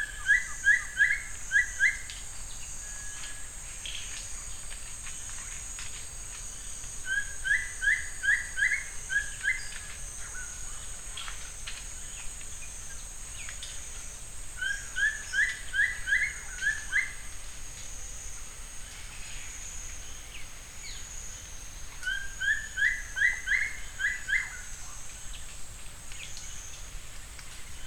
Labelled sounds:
Wing-barred Piprites (Piprites chloris)
- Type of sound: song